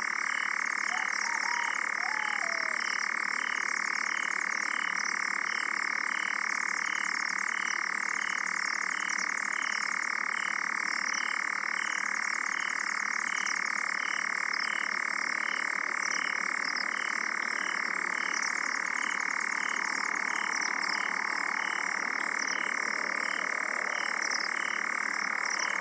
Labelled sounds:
Long-tailed Nightjar (Caprimulgus climacurus)
- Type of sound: song